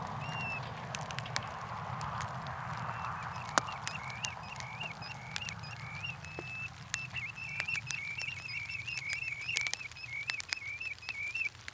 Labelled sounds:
European Golden Plover (Pluvialis apricaria)
- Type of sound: call, flight call, song
- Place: Eastern Region, Iceland
- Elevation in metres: 440
- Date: 2018-08-02 09:00